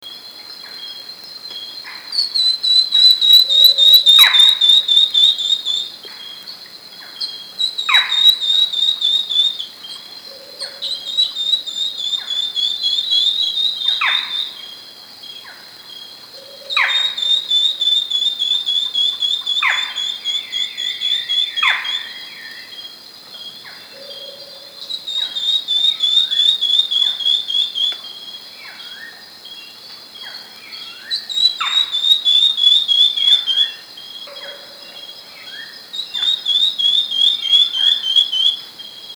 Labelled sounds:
Dusky Leaftosser (Sclerurus obscurior)
- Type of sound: song
- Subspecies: bahiae
- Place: Ubatuba, SP. Folha Seca., Brazil
- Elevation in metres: 50
- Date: 2009-07-21 18:00